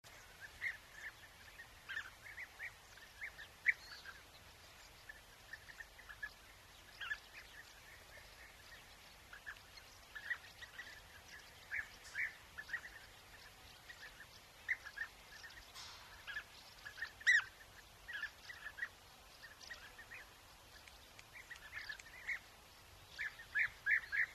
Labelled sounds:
European Bee-eater (Merops apiaster)
- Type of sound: call, flight call
- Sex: female, male
- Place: espartinas, sevilla, andalucía, Spain
- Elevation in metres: 140
- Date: 2017-05-14
- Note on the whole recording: Parte 3 de 12. Colonia de abejarucos en un talud arenoso al pie de una alambrada la cual utilizan las aves para procesar las abejas que capturan y extraer el aguijón. En el momento de la grabación las aves estaban pleno proceso de cortejo